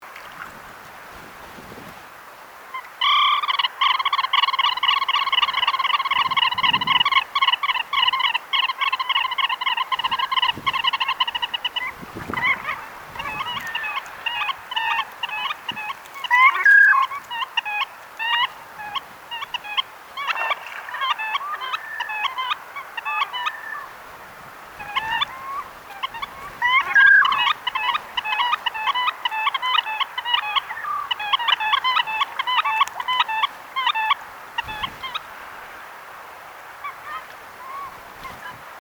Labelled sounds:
Hooded Grebe (Podiceps gallardoi)
- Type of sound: call, song
- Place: R19-Strobel Plateau, Santa Cruz, Argentina
- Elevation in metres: 1000
- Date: 2019-01-26 15:00
- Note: About 30ft in remote lagoon. Vocalizations begin when the two birds are chest-to-chest doing the 'head-banging' dance. After the high-pitched trill ends, the two birds make a different vocalization as they swim off together side by side and begin to present each other with nest material. Towards the end of the recording two other birds come in to 'break up' the pair, a common behavior. Other individuals can be heard singing in the background